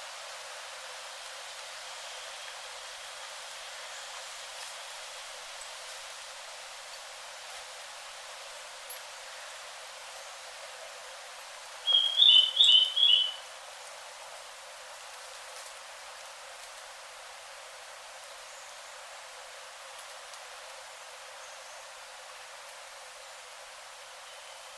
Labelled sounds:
Willis's Antbird (Cercomacroides laeta)